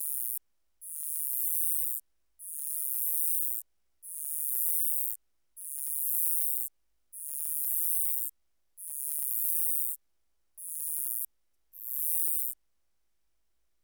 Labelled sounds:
Rough Saddle Bush-cricket (Uromenus rugosicollis)
- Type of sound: calling song